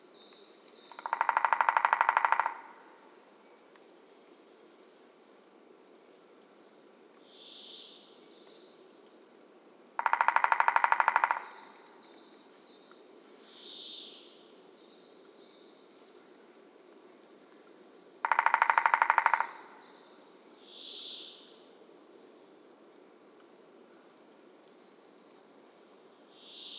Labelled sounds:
Eurasian Three-toed Woodpecker (Picoides tridactylus)
- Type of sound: drumming
- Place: Murino, Slyudyansky District, Irkutskaya oblast', Russian Federation
- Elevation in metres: 460
- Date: 2019-06-19 14:00